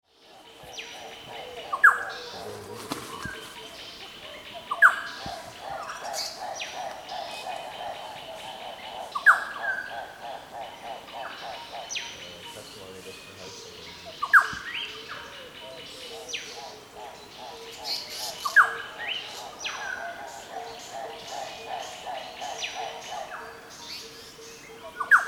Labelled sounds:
Green-headed Oriole (Oriolus chlorocephalus)
- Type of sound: song
- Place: Gorongosa, Sofala, Mozambique
- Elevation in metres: 1100
- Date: 2015-12-11 08:00